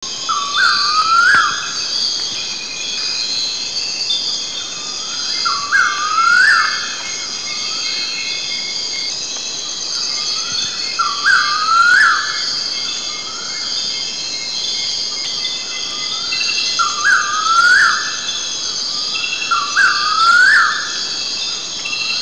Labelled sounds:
Silky-tailed Nightjar (Antrostomus sericocaudatus)
- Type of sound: song
- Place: Chullajchaqui logging camp - near Tahuamanu (Madre de Dios), Peru
- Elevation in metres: 375
- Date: 2008-07-16 04:50